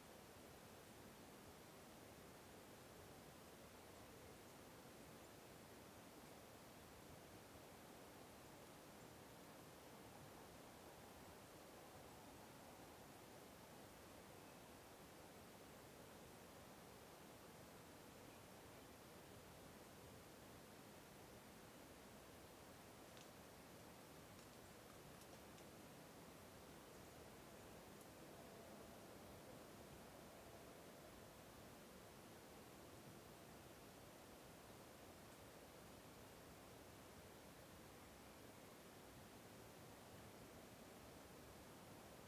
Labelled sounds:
Song Thrush (Turdus philomelos)